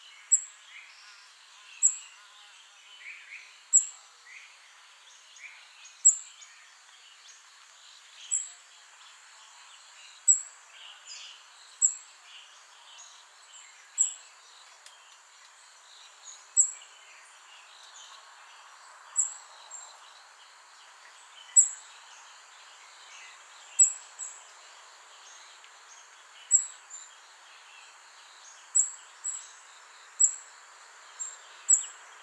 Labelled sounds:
Rufous-tailed Robin (Larvivora sibilans)
- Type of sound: call
- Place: Pak Sha O, Sai Kung District, New Territories, Hong Kong, China
- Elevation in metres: 70
- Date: 2021-11-17 09:30
- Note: High-pitched territorial call. Evergreen broadleaf secondary forest. Normalised, 24dB HP 1kHz. Same recording but not edited the same uploaded as XC711163